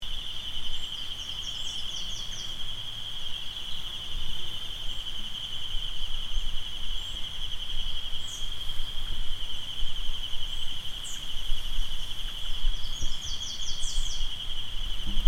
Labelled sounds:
Slate-throated Whitestart (Myioborus miniatus)
- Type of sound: song
- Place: Andes, Heliconia, Antioquia, Colombia
- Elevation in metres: 1900
- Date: 2017-07-02 07:00
- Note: Same pair as XC494291, but 6 minutes later